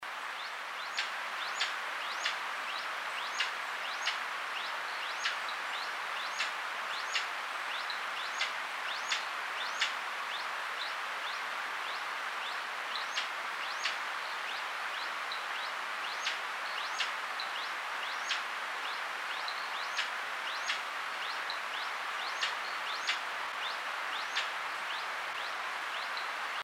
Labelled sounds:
Sickle-winged Guan (Chamaepetes goudotii)
- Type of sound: call
- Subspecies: goudotii
- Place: Finca La Carbonera (canon del rio Toche), Tolima, Colombia
- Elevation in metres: 2800
- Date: 1998-06-10 16:05